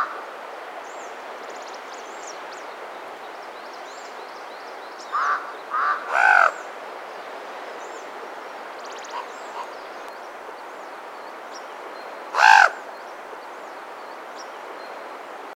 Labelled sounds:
White-necked Raven (Corvus albicollis)
- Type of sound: call